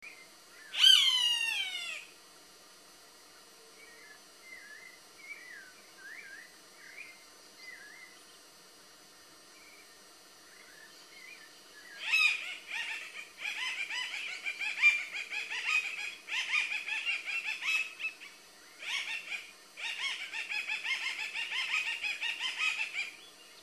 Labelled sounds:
Roadside Hawk (Rupornis magnirostris)
- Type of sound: call, song
- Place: Cerro Arequita, Lavalleja, Uruguay
- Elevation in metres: 00
- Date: 2007-12-31 17:00